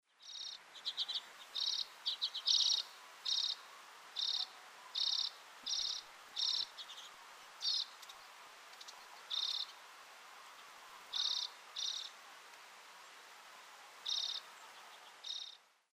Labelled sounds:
Lesser Redpoll (Acanthis cabaret)
- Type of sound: call, song
- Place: Exmoor National Park, Somerset, United Kingdom
- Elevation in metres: 260
- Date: 2016-07-27 08:00
- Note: habitat: mountain river valley